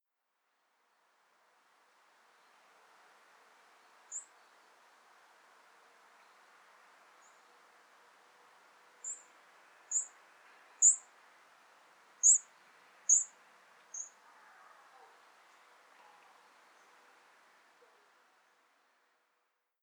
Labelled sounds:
Hawfinch (Coccothraustes coccothraustes)
- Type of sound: flight call
- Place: Arnhem, Arnhem, Gelderland, Netherlands
- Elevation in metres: 10
- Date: 2017-10-04 07:38